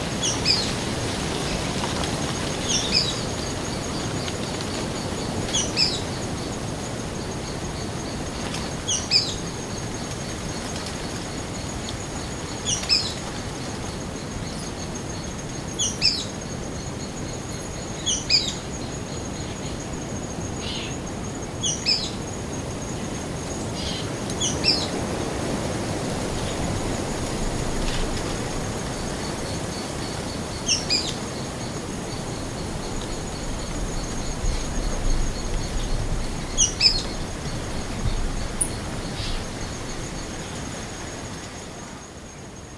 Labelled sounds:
Sooty-fronted Spinetail (Synallaxis frontalis)
- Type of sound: song